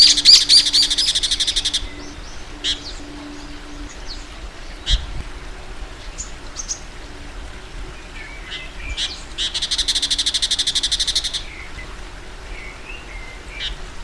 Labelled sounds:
Tiger Shrike (Lanius tigrinus)
- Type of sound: song
- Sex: male
- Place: Gunsan, Jeollabuk-do, South Korea
- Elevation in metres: 30
- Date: 2020-05-31 06:32